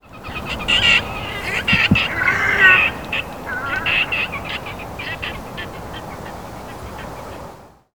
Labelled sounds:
Red-necked Grebe (Podiceps grisegena)
- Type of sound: song
- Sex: male
- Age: adult
- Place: Kuusamo, Koillismaa, Pohjois-Pohjanmaa, Finland
- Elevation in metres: 260
- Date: 2023-05-29 10:00